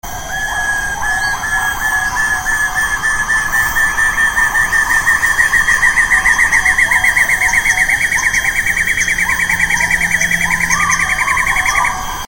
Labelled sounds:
Black-and-yellow Broadbill (Eurylaimus ochromalus)
- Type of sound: song
- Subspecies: ochromalus
- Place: Pinang Jatus, Gunung Lumut Protection Forest, East Kalimantan, Borneo, Indonesia
- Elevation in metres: 100
- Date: 2005-03-09 07:15
- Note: Logged clearing in secondary forest on 'Gunung Antan'